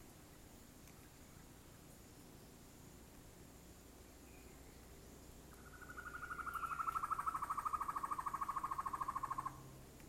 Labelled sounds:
Masked Antpitta (Hylopezus auricularis)
- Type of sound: song